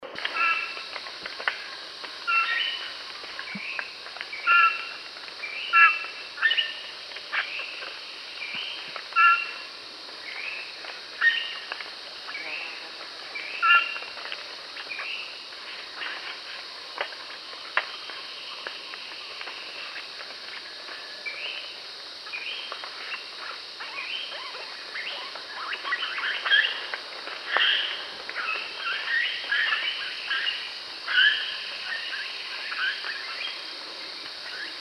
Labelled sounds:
Bald Parrot (Pyrilia aurantiocephala)
- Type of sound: call, flight call
- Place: TI Coatá-Laranjal, south of Borba, AM, Brazil
- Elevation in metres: 30
- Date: 2004-08-13 07:04
- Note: terra firme forest - in canopy